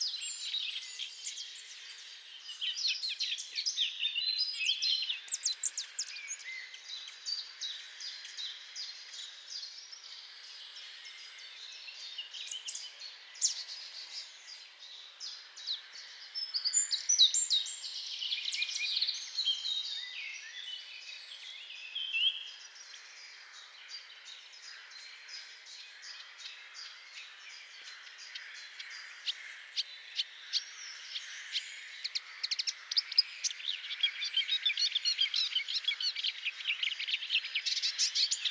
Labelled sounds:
Marsh Warbler (Acrocephalus palustris)